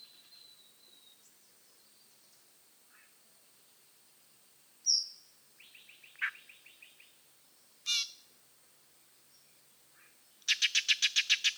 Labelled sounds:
Yellow-breasted Chat (Icteria virens)
- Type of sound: song